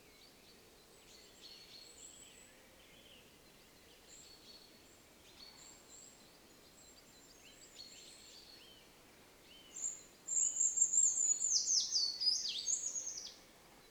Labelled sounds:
Eurasian Treecreeper (Certhia familiaris)
- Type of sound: song